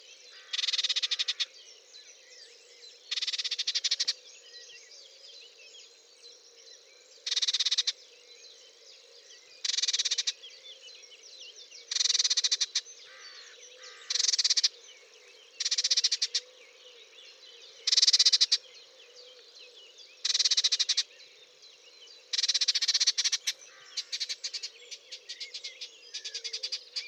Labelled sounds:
Melodious Warbler (Hippolais polyglotta)
- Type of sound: alarm call, call, rattle
- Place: Gif-sur-Yvette, Essonne, Île-de-France, France
- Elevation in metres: 70
- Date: 2020-06-20 05:00